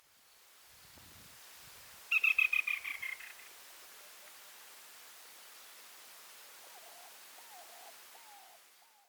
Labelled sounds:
Black-throated Barbet (Tricholaema melanocephala)
- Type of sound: call
- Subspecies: melanocephala
- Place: Las Geel, Woqooyi Galbeed, Somaliland, Somalia
- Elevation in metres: 1000
- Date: 2014-04-05 10:30
- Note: Calling in response to another bird in the distance